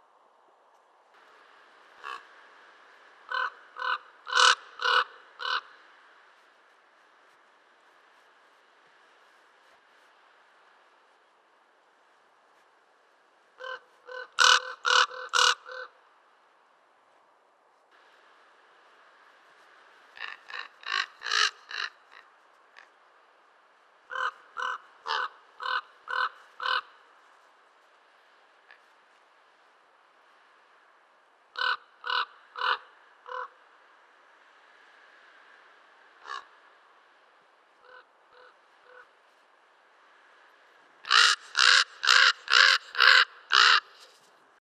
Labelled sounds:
Northern Raven (Corvus corax)